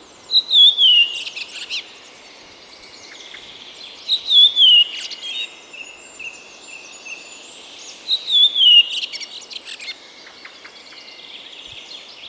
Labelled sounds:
Redwing (Turdus iliacus)
- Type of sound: song